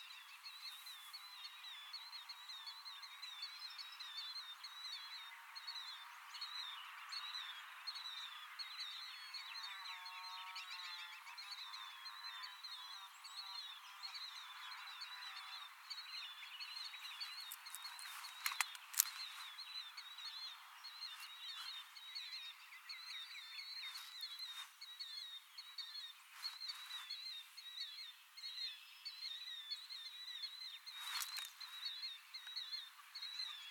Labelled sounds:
Killdeer (Charadrius vociferus)
- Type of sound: call